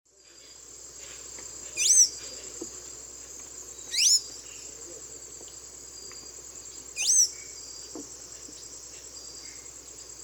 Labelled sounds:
Blue-grey Tanager (Thraupis episcopus)
- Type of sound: call, song
- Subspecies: coelestis
- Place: Sucumbíos: 'Sacha Lodge', n bank Río Napo, Ecuador
- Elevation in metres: 220